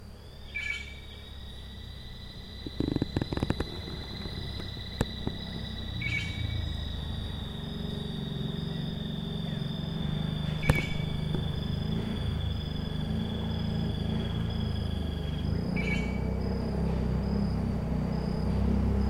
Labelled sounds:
Santa Marta Tapaculo (Scytalopus sanctaemartae)
- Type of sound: song
- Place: Cuchilla San Lorenzo, Sierra nevada de Santa Marta, Magdalena, Colombia
- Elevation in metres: 1400
- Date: 2017-01-09 05:30